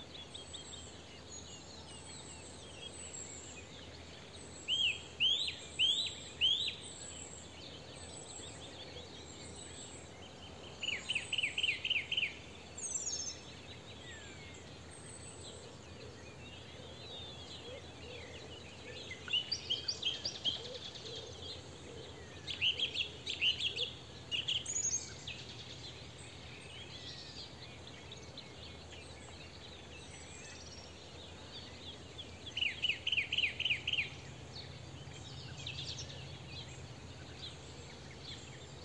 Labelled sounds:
Song Thrush (Turdus philomelos)
- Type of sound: song